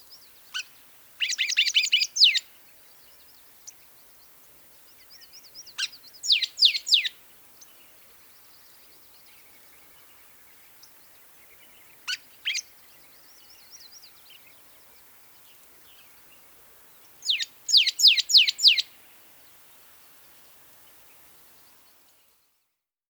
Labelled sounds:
Canyon Towhee (Melozone fusca)
- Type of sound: song